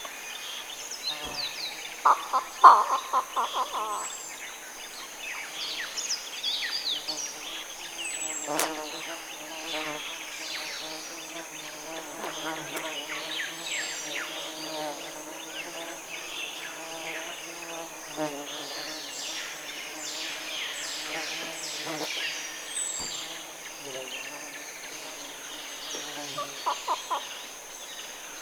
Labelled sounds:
Western Banded Snake Eagle (Circaetus cinerascens)
- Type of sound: call